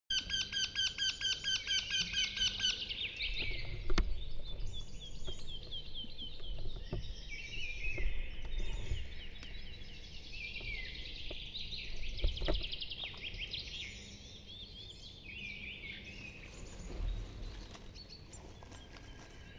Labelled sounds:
Eurasian Wryneck (Jynx torquilla)
- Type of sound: song
- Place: Häcklebergsviken, Trögden, Uppsala län, Sweden
- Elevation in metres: 0
- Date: 2023-05-13 08:07
- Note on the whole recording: SNR 45dB(ISO/ITU)